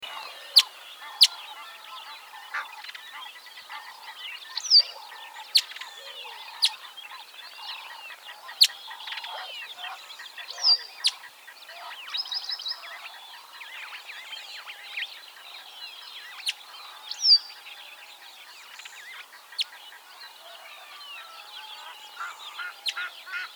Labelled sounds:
Southern Masked Weaver (Ploceus velatus)
- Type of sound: call, song
- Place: Aloe Canyons area, Swellendam Local Municipality, Overberg District Municipality, Western Cape, South Africa
- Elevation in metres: 90
- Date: 2019-11-19 05:22